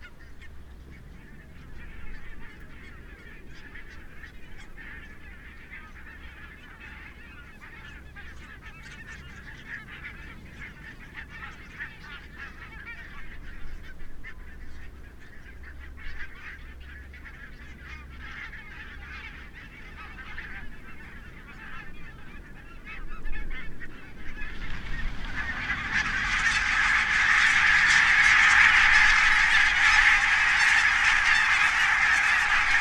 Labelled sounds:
Barnacle Goose (Branta leucopsis)